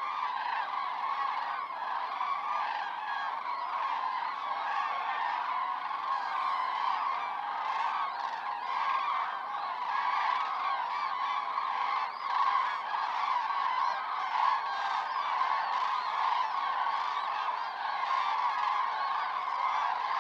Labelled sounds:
Common Crane (Grus grus)